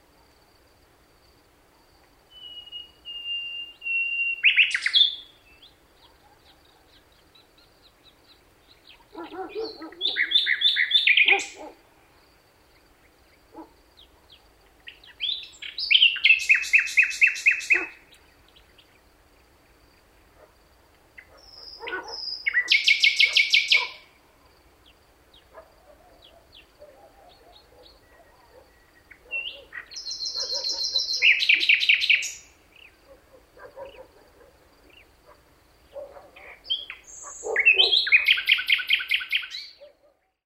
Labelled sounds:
Common Nightingale (Luscinia megarhynchos)
- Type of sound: song